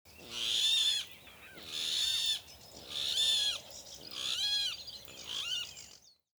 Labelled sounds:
Water Rail (Rallus aquaticus)
- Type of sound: call
- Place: Clonberton, Meath, County Meath, Ireland
- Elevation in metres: 30
- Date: 2022-04-29 12:00
- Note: *Recorded at small pond with reed beds next to larger lake